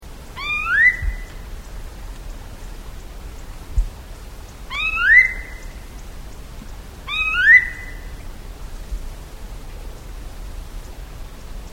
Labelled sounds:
Rufous-bellied Thrush (Turdus rufiventris)
- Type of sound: call, song
- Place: Río Achirales, Tariquia, Tarija, Bolivia
- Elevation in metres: 1730
- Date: 1992-10-03 18:15
- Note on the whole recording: After playback. Score for calls